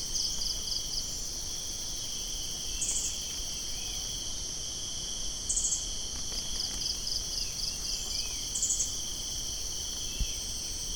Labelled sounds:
Asian Brown Flycatcher (Muscicapa dauurica)
- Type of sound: call